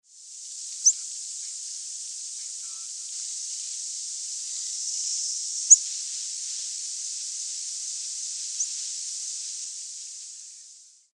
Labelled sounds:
White-winged Diuca Finch (Diuca speculifera)
- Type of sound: song
- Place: PN Lauca, XV Region, Chile
- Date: 1999-11-03